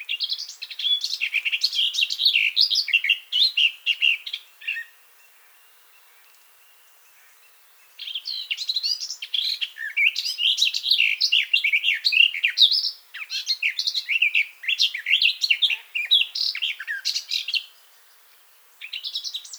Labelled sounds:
Garden Warbler (Sylvia borin)
- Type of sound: song